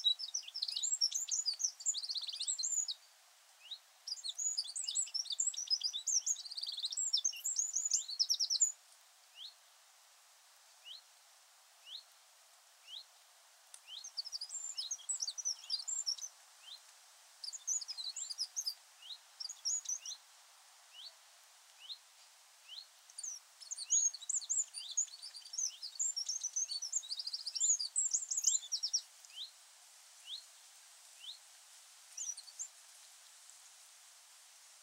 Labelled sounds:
Eurasian Wren (Troglodytes troglodytes)